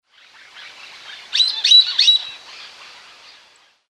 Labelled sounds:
Scimitar-billed Woodcreeper (Drymornis bridgesii)
- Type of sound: song
- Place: San Javier, Santa Fe, Argentina
- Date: 2005-11-03